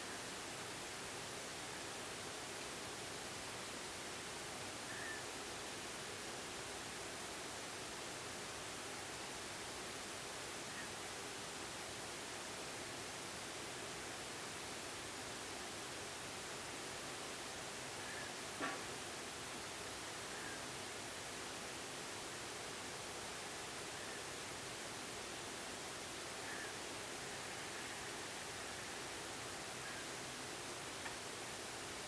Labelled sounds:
Eurasian Coot (Fulica atra)
- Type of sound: nocturnal flight call